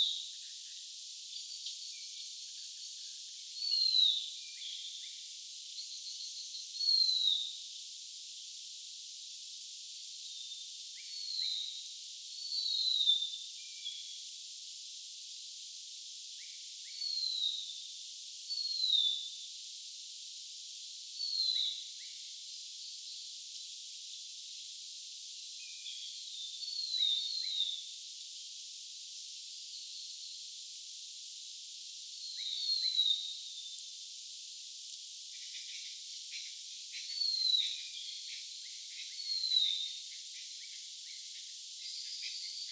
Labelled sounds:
Spot-throat (Modulatrix stictigula)
- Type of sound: call